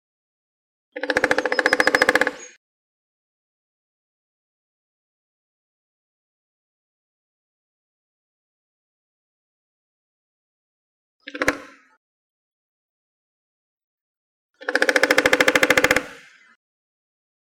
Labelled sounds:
Eurasian Three-toed Woodpecker (Picoides tridactylus)
- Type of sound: drumming